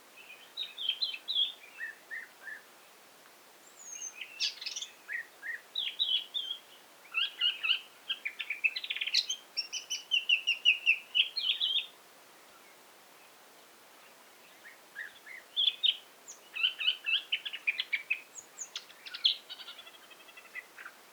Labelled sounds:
Chestnut-vented Warbler (Curruca subcoerulea)
- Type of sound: imitation